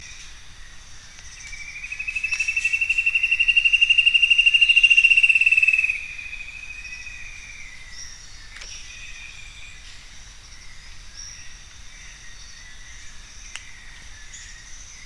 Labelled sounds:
Spot-backed Antshrike (Hypoedaleus guttatus)
- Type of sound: song
- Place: Boa Nova humid area, Bahia, Brazil
- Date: 2004-02-05 07:30
- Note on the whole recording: ID certainty 100%. (Archiv. tape 307 side B track 27 seq. A)